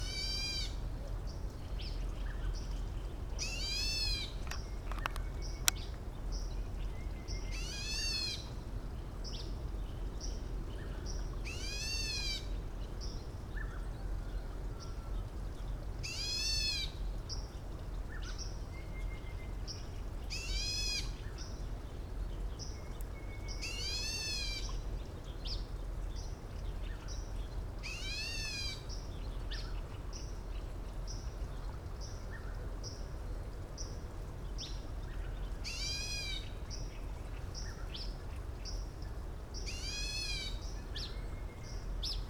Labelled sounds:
Black Bulbul (Hypsipetes leucocephalus)
- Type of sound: call
- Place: Bagu, New Taipei City, Taiwan
- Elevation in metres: 40
- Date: 2023-02-27 07:03